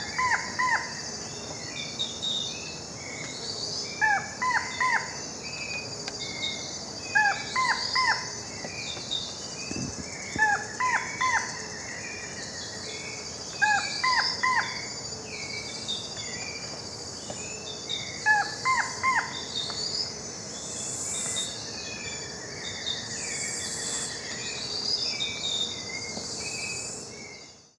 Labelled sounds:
Lined Forest Falcon (Micrastur gilvicollis)
- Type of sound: song